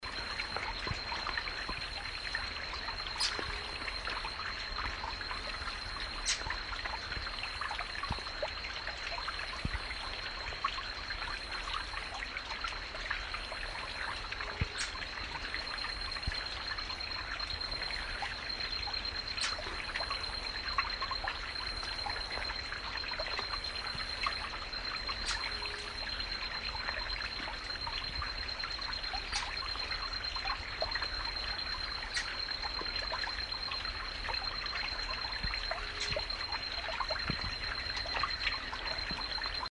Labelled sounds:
Rufous Gnateater (Conopophaga lineata)
- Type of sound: call
- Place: Taquaril - Petrópolis - RJ, Brazil
- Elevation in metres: 1150
- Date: 2009-03-21 09:00